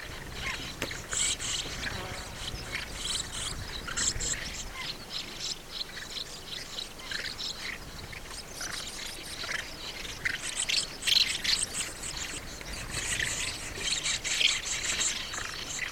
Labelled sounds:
Siberian House Martin (Delichon lagopodum)
- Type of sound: call